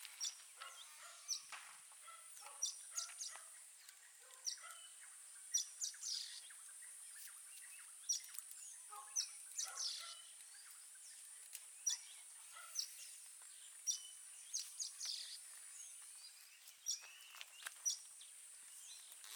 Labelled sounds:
Social Flycatcher (Myiozetetes similis)
- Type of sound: song
- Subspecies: columbianus
- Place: Colosó, Sucre, Colombia
- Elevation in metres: 130
- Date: 2017-02-17 10:00
- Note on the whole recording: Farmland near edge of town. Recording high-pass filtered. Bird calling from crown of Papaya tree